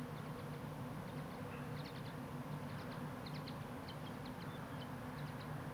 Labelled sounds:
Common Linnet (Linaria cannabina)
- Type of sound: flight call
- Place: Troyes, Aube, Grand Est, France
- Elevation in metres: 120
- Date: 2018-11-03 07:00